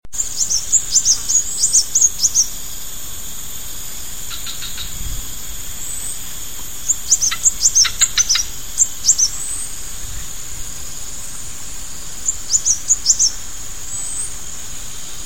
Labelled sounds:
Crimson Sunbird (Aethopyga siparaja)
- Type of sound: call, song
- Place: Pinang Jatus, Gunung Lumut Protection Forest, East Kalimantan, Borneo, Indonesia
- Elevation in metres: 75
- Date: 2005-02-24